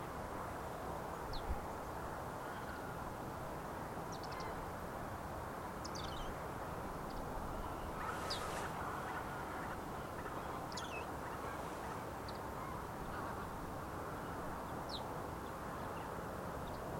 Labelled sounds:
Lapland Longspur (Calcarius lapponicus)
- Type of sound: flight call
- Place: Kalmthout, Antwerpen, Vlaanderen, Belgium
- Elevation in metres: 10
- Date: 2017-11-02 08:00